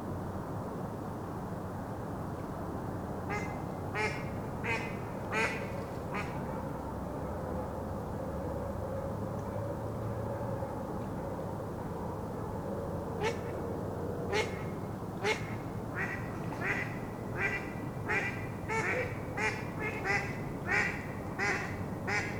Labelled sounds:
Mallard (Anas platyrhynchos)
- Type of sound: autumn call